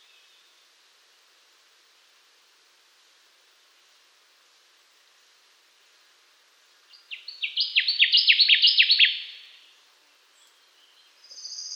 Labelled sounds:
Connecticut Warbler (Oporornis agilis)
- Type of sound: song